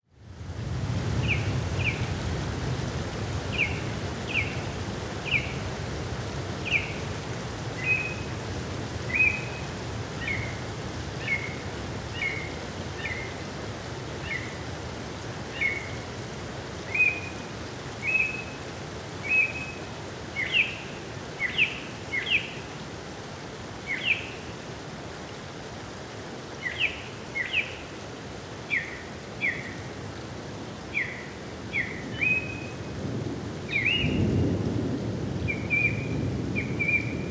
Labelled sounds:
White-collared Blackbird (Turdus albocinctus)
- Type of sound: song
- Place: Polangpati, Rasuwa, Bagmati Province, Nepal
- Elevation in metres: 3100
- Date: 2023-03-04 16:30